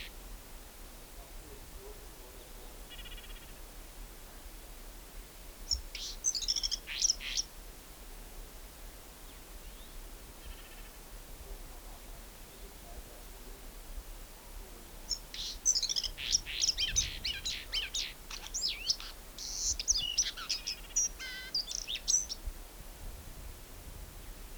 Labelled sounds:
Przevalski's Redstart (Phoenicurus alaschanicus)
- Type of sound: song